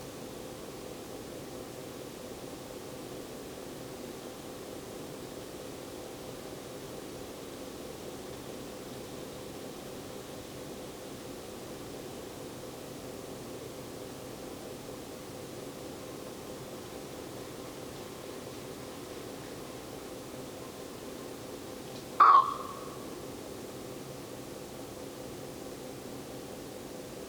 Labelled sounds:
Eurasian Bittern (Botaurus stellaris)